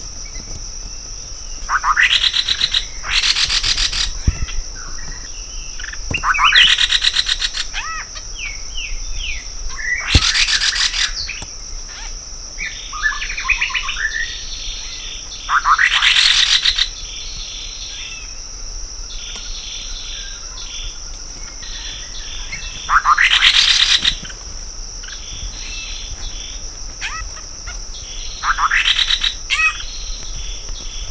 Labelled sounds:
White-browed Scimitar Babbler (Pomatorhinus schisticeps)
- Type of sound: call
- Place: Lung Sin waterhole, Kaeng Krachan, Phetchaburi, Thailand
- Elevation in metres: 150
- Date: 2017-04-22 16:00